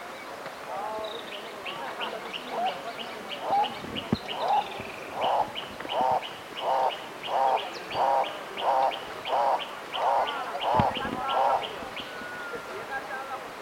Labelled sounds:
Schalow's Turaco (Tauraco schalowi)
- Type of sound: call
- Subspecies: schalowi
- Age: adult
- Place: Ussoke (near Kanjonde), Londuimbali, Huambo Province, Angola
- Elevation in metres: 2100
- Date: 2018-05-15 11:00
- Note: A bird calling from a forested hillside near a village